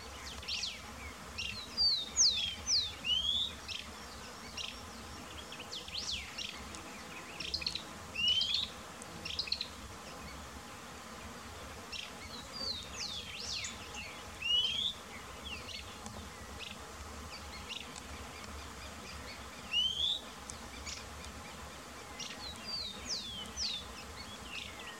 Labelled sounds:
Fuscous Flycatcher (Cnemotriccus fuscatus)